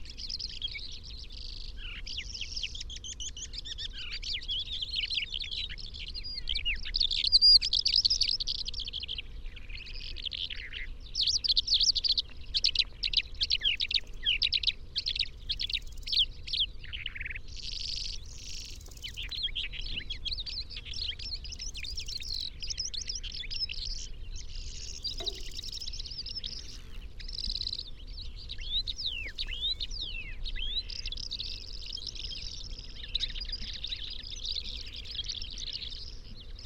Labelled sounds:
Calandra Lark (Melanocorypha calandra)